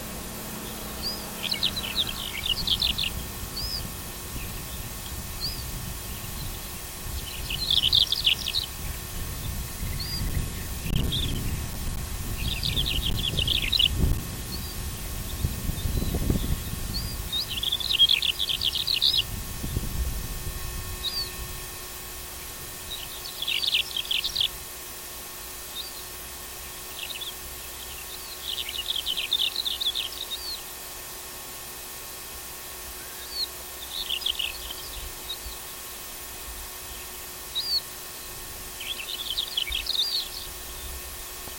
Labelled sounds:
Asian Short-toed Lark (Alaudala cheleensis)
- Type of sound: song
- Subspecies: kukunoorensis
- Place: Haixi, Qinghai, China
- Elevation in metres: 3300
- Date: 2014-07-05 10:30